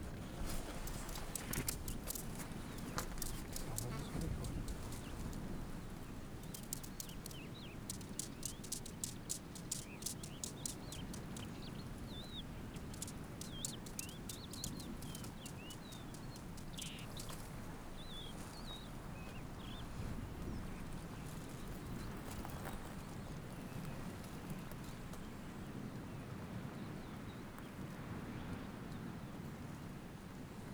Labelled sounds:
Sicilian Match Grasshopper (Ochrilidia sicula)
- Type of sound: calling song
- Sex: male
- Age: adult
- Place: Sicily, Riserva Naturale Foce del Fiume Belice, near Marinella, 16V2006 loc2, Italy
- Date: 2006-05-16 14:00
- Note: 2 males and 1 female